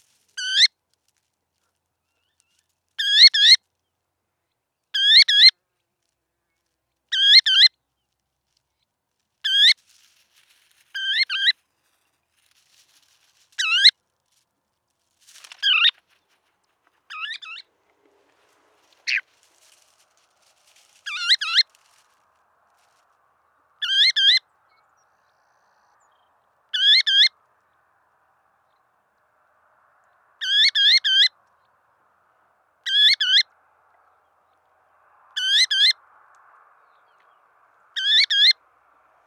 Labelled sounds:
Stilt Sandpiper (Calidris himantopus)
- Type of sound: call